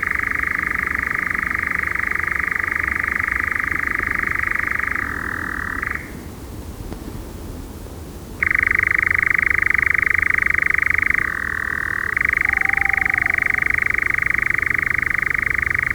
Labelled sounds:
European Nightjar (Caprimulgus europaeus)
- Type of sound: song